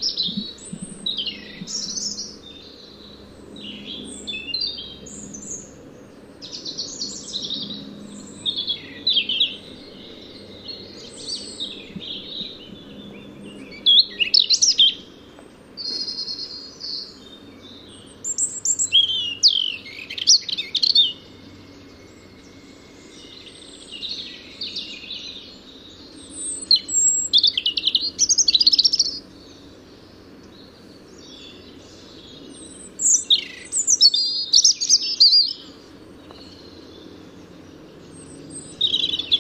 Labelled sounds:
European Robin (Erithacus rubecula)
- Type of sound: song